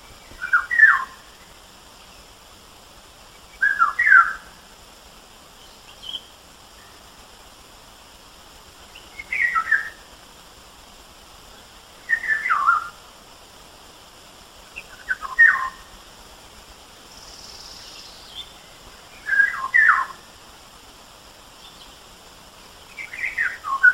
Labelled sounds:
Eurasian Golden Oriole (Oriolus oriolus)
- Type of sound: song